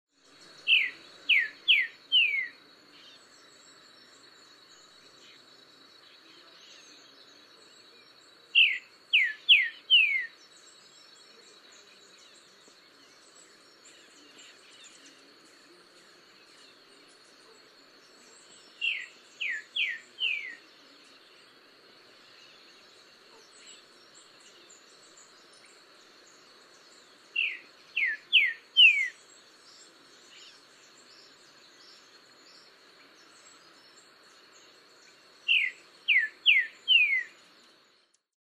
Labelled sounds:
Streaked Saltator (Saltator striatipectus)